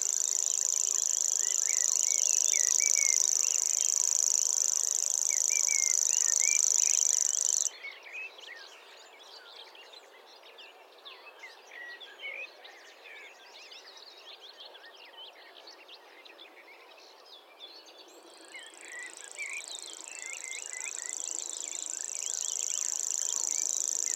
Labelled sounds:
Common Grasshopper Warbler (Locustella naevia)
- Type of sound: song